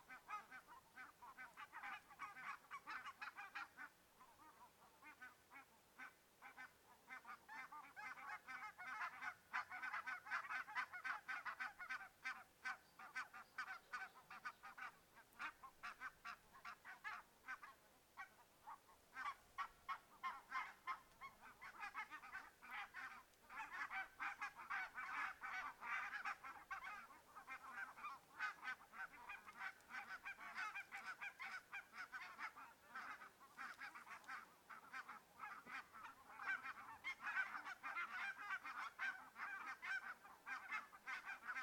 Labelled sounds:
Barnacle Goose (Branta leucopsis)
- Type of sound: call